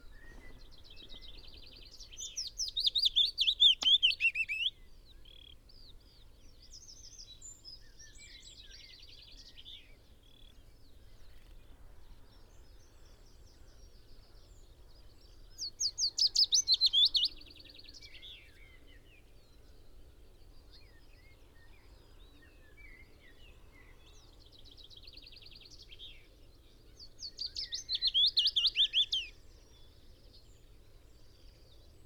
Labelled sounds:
Willow Warbler (Phylloscopus trochilus)
- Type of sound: song
- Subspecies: trochilus
- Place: Ryedale District, (near Helperthorpe), North Yorkshire, England, United Kingdom
- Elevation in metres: 80
- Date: 2019-06-01 05:53
- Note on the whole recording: Willow warbler song ... not filtered ... parabolic ... background noise ... bird visiting nest site